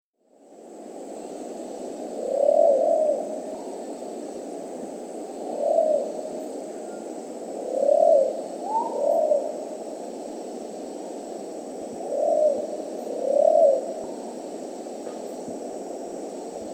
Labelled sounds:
Plumbeous Pigeon (Patagioenas plumbea)
- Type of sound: call, song
- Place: ACTS Explornapo, Loreto, Peru
- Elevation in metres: 120
- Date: 2010-07-24 9:00